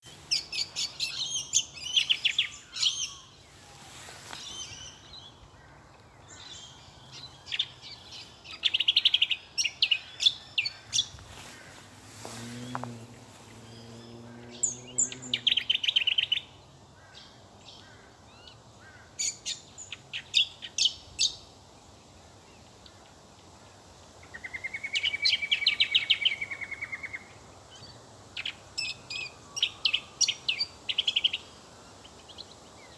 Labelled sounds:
Brown Honeyeater (Lichmera indistincta)
- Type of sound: song
- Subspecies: ocularis
- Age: adult
- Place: Aspley, Brisbane City, Queensland, Australia
- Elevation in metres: 30
- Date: 2020-05-24 08:21